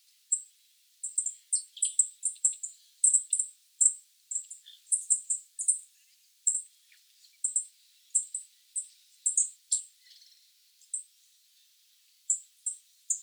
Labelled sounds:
Black-faced Bunting (Emberiza spodocephala)
- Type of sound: call